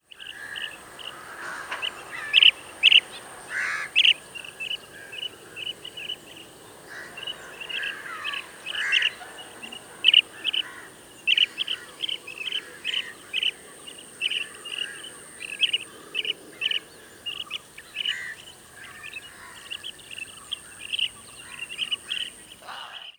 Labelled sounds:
Blue-tailed Bee-eater (Merops philippinus)
- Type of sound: call
- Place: Pazhayangadi, Kannur, Kerala, India
- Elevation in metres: 40
- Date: 2020-09-22 11:30